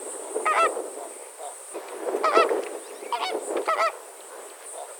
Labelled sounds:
Greater Flamingo (Phoenicopterus roseus)
- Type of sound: call
- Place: Ngorongoro, Arusha Region, Tanzania
- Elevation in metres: 1600
- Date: 2018-06-12 12:00